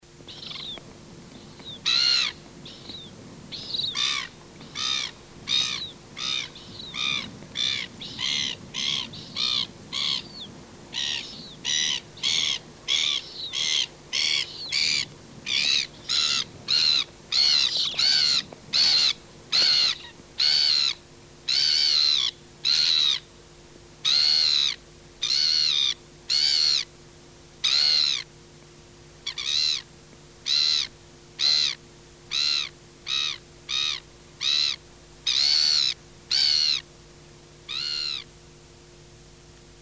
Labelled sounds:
Brown-hooded Gull (Chroicocephalus maculipennis)
- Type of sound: call
- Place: Santa Cruz: near El Calafate, Argentina
- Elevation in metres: 208
- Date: 1984-02-03